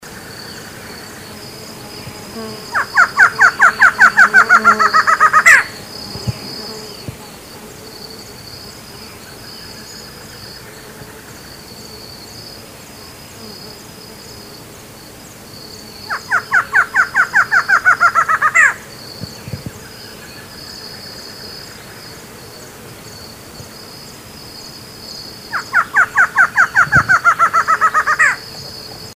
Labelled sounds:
Barred Antshrike (Thamnophilus doliatus)
- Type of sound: song
- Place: Usina Zillo Lorenzetti - Quatá, Sao Paulo State, Brazil
- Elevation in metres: 550
- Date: 2006-09-29 06:10
- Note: male - playback response